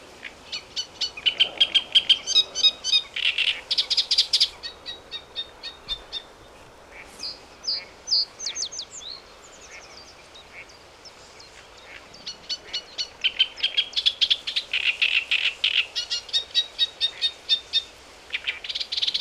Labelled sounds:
Great Reed Warbler (Acrocephalus arundinaceus)
- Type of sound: song
- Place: Alter Flugplatz in Frankfurt-Bonames (near Frankfurt am Main), Darmstadt, Hessen, Germany
- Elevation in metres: 100
- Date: 2020-06-07 09:00